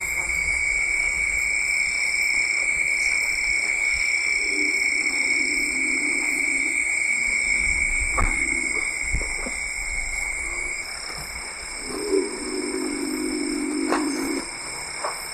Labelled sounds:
Cinnamon-bellied Imperial Pigeon (Ducula basilica)
- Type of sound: song
- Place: Weda, Central Halmahera, North Maluku, Indonesia
- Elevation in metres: 80
- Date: 2014-09-23 15:30